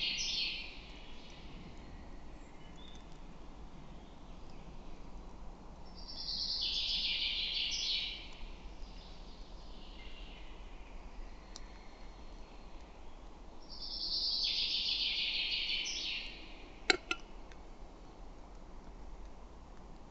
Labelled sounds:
Western Capercaillie (Tetrao urogallus)